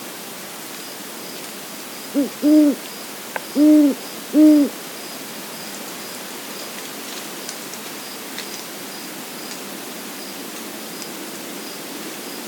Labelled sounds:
Great Horned Owl (Bubo virginianus)
- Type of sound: song
- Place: Glendora Ridge Motorway, San Gabriel Mountains, Los Angeles County, California, United States
- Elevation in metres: 750
- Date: 2012-04-11 19:59